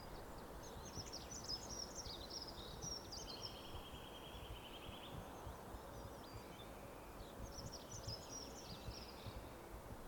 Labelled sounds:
Dunnock (Prunella modularis)
- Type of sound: call
- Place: Arrondissement d'Abbeville (near Fort-Mahon-Plage), Somme, Hauts-de-France, France
- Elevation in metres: 10
- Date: 2021-04-16 08:53